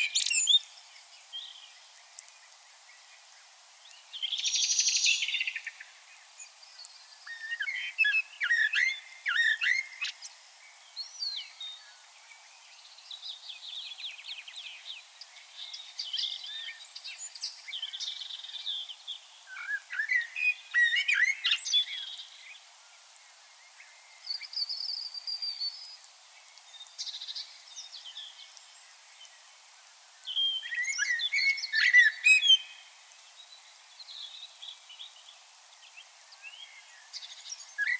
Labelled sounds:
Common Blackbird (Turdus merula)